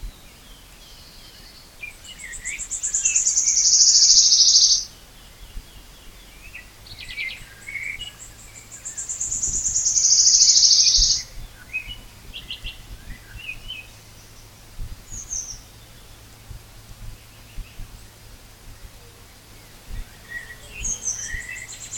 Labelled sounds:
Wood Warbler (Phylloscopus sibilatrix)
- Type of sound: song